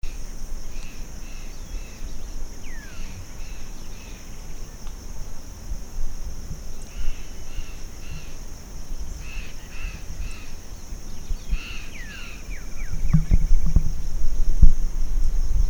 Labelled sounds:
Blue-grey Saltator (Saltator coerulescens)
- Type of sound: call
- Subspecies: azarae
- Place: Ramal Seringal Cachoeira, Xapuri, Acre, Brazil
- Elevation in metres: 260
- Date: 2013-06-24 06:30